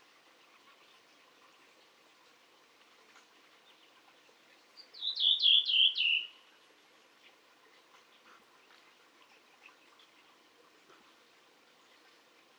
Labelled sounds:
Redwing (Turdus iliacus)
- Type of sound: song